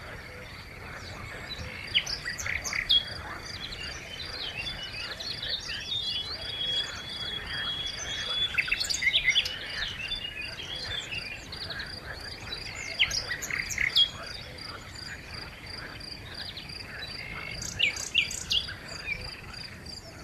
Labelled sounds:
Common Nightingale (Luscinia megarhynchos)
- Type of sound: song